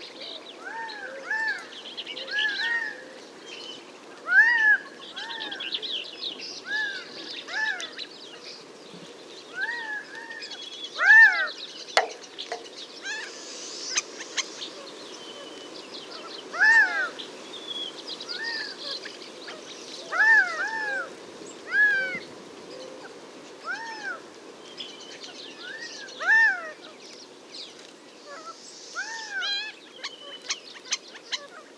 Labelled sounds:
Gambel's Quail (Callipepla gambelii)